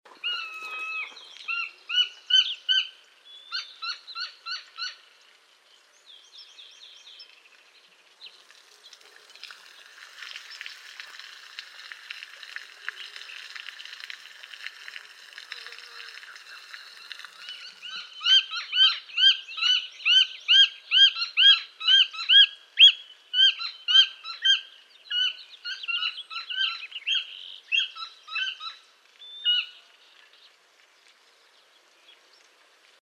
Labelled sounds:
Swainson's Hawk (Buteo swainsoni)
- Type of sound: call
- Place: San Bernardino National Wildlife Refuge, Cochise County, Arizona, United States
- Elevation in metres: 1100
- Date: 2015-05-17 13:31
- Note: light-phase adult perched in tree; hawk calls seem to stir up the Gila Woodpecker; messy recording, but I rarely record this species, and this is an unusual vocalization, at least to me